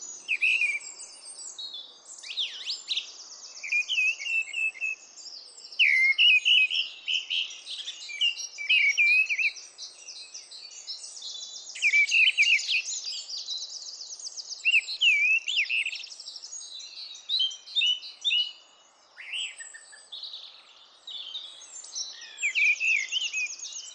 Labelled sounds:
Mistle Thrush (Turdus viscivorus)
- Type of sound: song